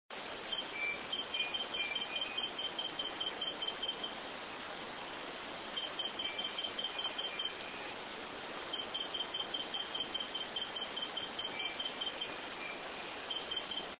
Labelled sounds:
Pavonine Cuckoo (Dromococcyx pavoninus)
- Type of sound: song
- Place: Itatinga, state of Sao Paulo, Brazil
- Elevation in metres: 650
- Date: 2006-08-11 6:02